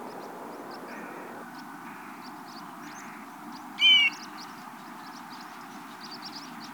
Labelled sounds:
European Golden Plover (Pluvialis apricaria)
- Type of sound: flight call
- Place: Kortrijk, West-Vlaanderen, Vlaanderen, Belgium
- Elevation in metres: 50
- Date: 2015-10-05 08:00